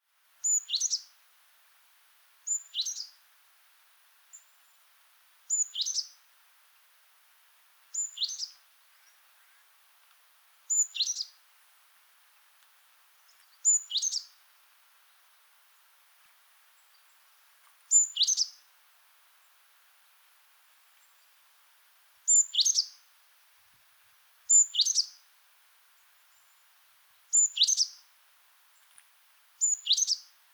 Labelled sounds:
Japanese Tit (Parus minor)
- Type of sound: call
- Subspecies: nubicolus
- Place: Phou Keng, Phonsavan, Xiangkhouang, Laos
- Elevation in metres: 1200
- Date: 2022-12-31 16:15
- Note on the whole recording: Same as XC772667